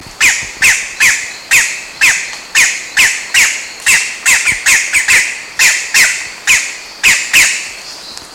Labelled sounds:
Russet-backed Oropendola (Psarocolius angustifrons)
- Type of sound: call
- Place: Yacambu NP, Lara, Venezuela
- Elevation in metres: 1300
- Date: 1993-05-15
- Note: ID certainty 100%. (Archiv. tape 4 side A track 33 seq. A)